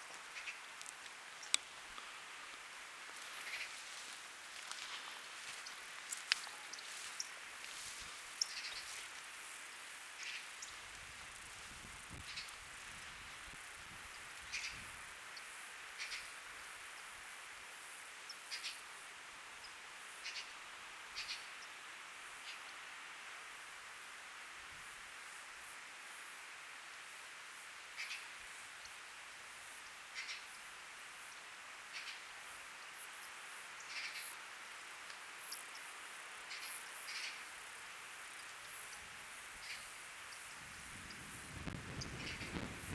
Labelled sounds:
Pine Bunting (Emberiza leucocephalos)